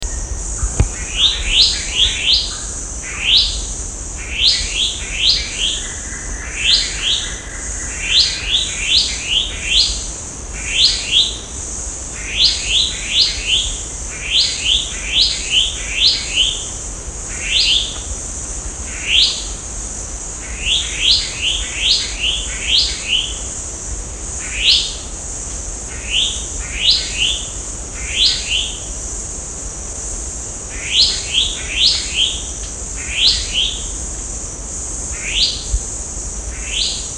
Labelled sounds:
Streaked Fantail (Rhipidura verreauxi)
- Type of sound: alarm call, call
- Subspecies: verreauxi
- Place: Parc Provincial de La Riviere bleue, New Caledonia, France
- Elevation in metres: 550
- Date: 1998-12-12 09:00